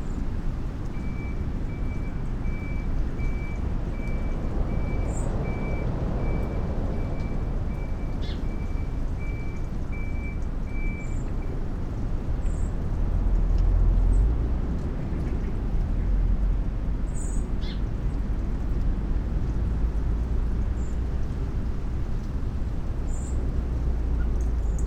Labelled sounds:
Eurasian Tree Sparrow (Passer montanus)